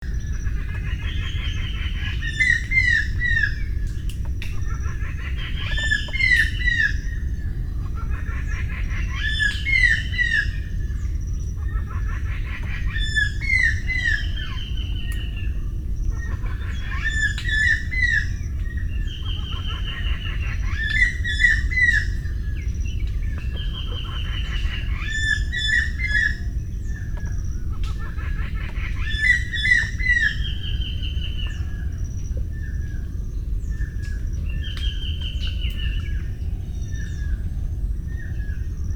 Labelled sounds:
Stork-billed Kingfisher (Pelargopsis capensis)
- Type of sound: call
- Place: Agassim, Goa, India
- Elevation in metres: 0
- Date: 2011-03-29 10:00